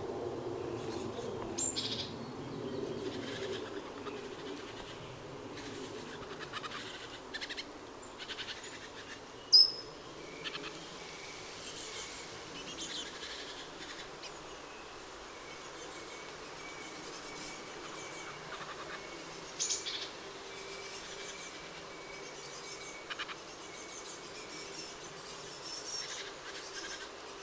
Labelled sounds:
Great Tit (Parus major)
- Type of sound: alarm call